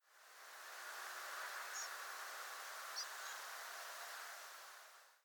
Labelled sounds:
European Pied Flycatcher (Ficedula hypoleuca)
- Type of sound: nocturnal flight call
- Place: Tarnos, Landes, Nouvelle-Aquitaine, France
- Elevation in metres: 40
- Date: 2022-05-10 01:05